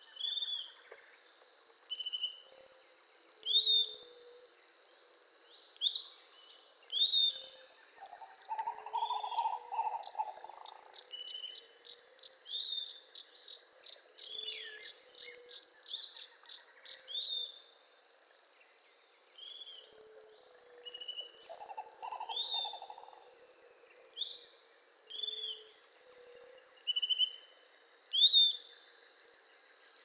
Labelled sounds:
Green Ibis (Mesembrinibis cayennensis)
- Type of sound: call